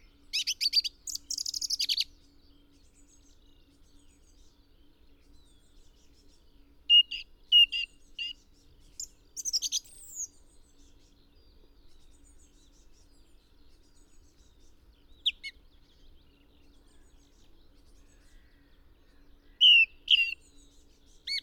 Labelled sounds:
Song Thrush (Turdus philomelos)
- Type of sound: song